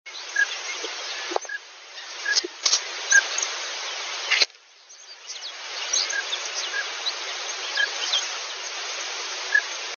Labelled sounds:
Yellow-billed Pintail (Anas georgica)
- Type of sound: call
- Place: Wetland El Yali, Las Salinas Quinta Region, Chile
- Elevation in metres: 50
- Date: 2007-09-15 09:30
- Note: Chilean Name: Pato Jergón Grande